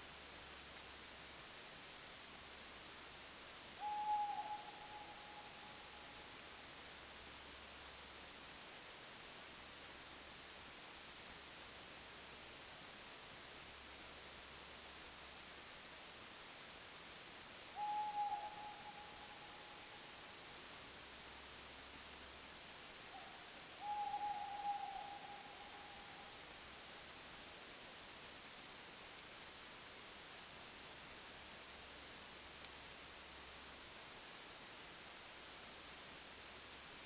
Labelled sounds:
Tawny Owl (Strix aluco)
- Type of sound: song